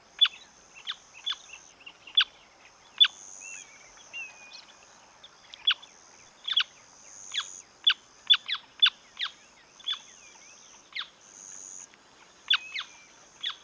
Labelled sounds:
Semipalmated Plover (Charadrius semipalmatus)
- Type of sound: call